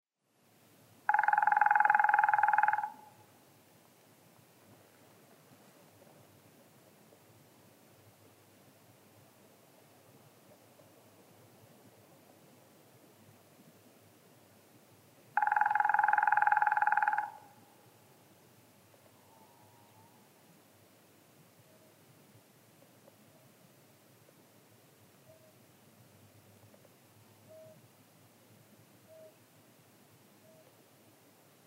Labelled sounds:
Grey-headed Woodpecker (Picus canus)
- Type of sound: drumming
- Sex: male
- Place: Söderfors area, Sweden
- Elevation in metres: 50
- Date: 2012-03-24 10:00
- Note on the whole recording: After one round of playback of calls, this male started calling and drumming for at least 45min. Same bird on XC98151 - XC98155